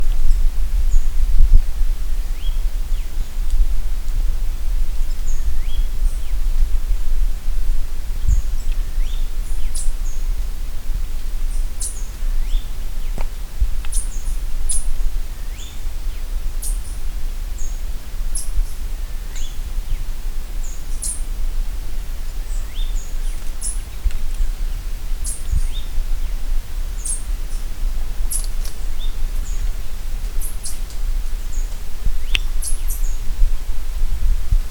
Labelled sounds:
Pale-bellied Mourner (Rhytipterna immunda)
- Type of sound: song
- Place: Estação Ecológica do Grão Pará, Óbidos, Pará, Brazil
- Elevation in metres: 340
- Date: 2009-01-26 09:00